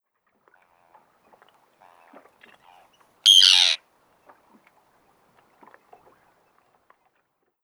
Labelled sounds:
Arctic Tern (Sterna paradisaea)
- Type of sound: alarm call
- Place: Rumpo, Vormsi Parish, Lääne maakond, Estonia
- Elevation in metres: 0
- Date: 2021-05-23 09:00
- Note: Kjeaar call. Calls from a breeding colony (about 15 pairs). There was a more distant colony of Common Terns in the area as well, but these recorded birds were seen by binoculars and recorder was left in the edge of the colony while doing the survey on the islet. Same colony also on XC652191 and other recordings on the same area/time